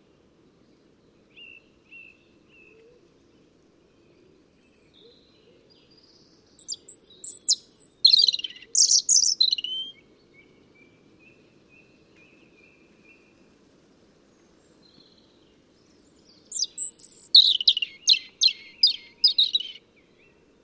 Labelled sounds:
European Robin (Erithacus rubecula)
- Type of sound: song